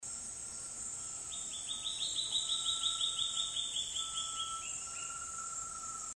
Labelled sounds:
Scaly-throated Leaftosser (Sclerurus guatemalensis)
- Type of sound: song
- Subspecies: salvini
- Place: Barro Colorado Island - 50 ha plot, Panama
- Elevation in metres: 170
- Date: 2018-04-26 17:30